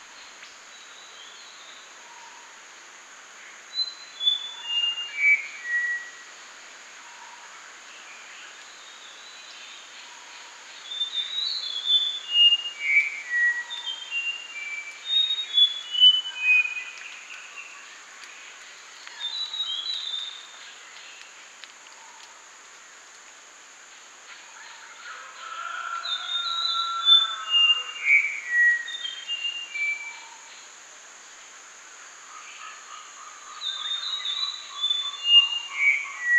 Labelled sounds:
Brown-throated Wattle-eye (Platysteira cyanea)
- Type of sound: song